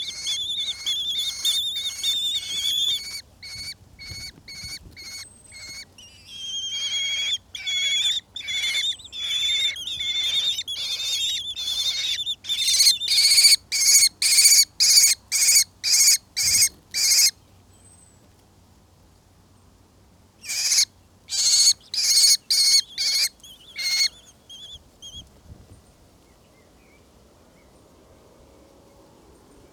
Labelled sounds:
Common Kestrel (Falco tinnunculus)